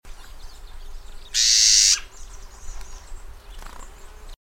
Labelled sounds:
Bewick's Wren (Thryomanes bewickii)
- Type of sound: call
- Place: Pedder Bay, Metchosin, Vancouver Island, BC, Canada
- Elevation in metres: 10
- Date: 2012-07-25 09:25